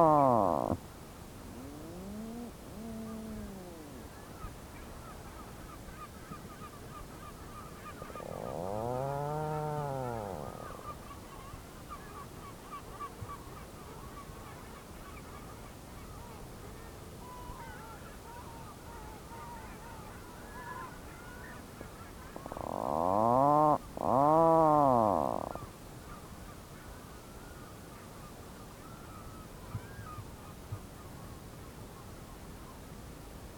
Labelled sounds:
Atlantic Puffin (Fratercula arctica)
- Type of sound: call